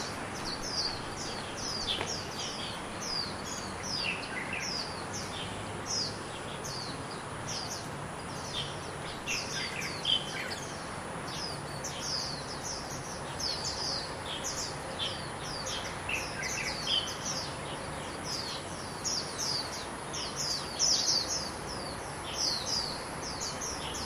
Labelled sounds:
Swinhoe's White-eye (Zosterops simplex)
- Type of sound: call